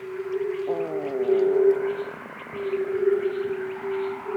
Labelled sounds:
Water Rail (Rallus aquaticus)
- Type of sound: call
- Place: Sobibór Forest, Włodawa, włodawski, lubelskie, Poland
- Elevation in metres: 170
- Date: 2021-05-28 21:45
- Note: wet meadow